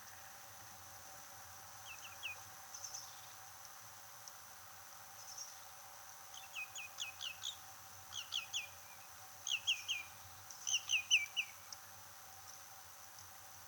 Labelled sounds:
Common Greenshank (Tringa nebularia)
- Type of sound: flight call
- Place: Tacumshin Lake (East End), County Wexford, Ireland
- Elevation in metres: 0
- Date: 2024-02-25 17:30